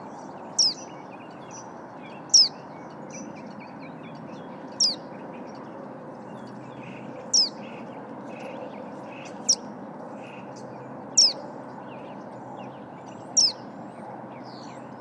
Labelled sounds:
Verdin (Auriparus flaviceps)
- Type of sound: call